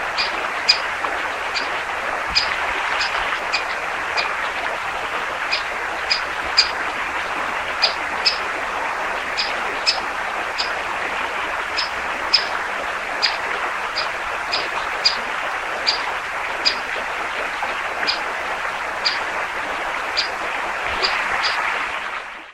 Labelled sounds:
Great Spotted Woodpecker (Dendrocopos major)
- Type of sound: call